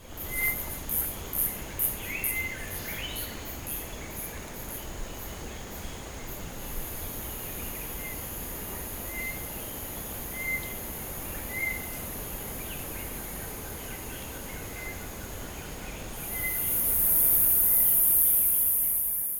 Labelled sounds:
Red-capped Robin-Chat (Cossypha natalensis)
- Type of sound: call
- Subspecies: intensa
- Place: Mabira Forest Reserve (The Rain Forest Lodge), Buikwe district, Uganda
- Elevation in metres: 1300
- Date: 2013-12-01 12:00